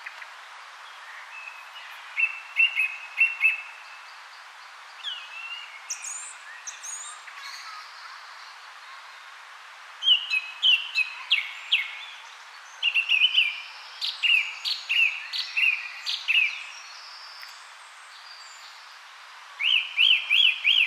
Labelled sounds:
Song Thrush (Turdus philomelos)
- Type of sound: song